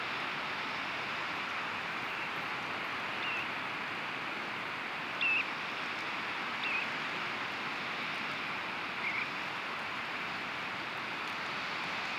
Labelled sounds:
Common Ringed Plover (Charadrius hiaticula)
- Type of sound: nocturnal flight call
- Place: Île-de-Sein, Finistère, Bretagne, France
- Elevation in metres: 0
- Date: 2019-10-09 01:00